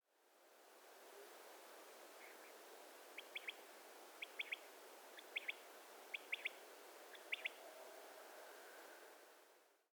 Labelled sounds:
Common Quail (Coturnix coturnix)
- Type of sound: flight call, nocturnal flight call
- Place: Tychy Hetmańska (near Tychy), Tychy, śląskie, Poland
- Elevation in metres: 260
- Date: 2021-06-15 00:32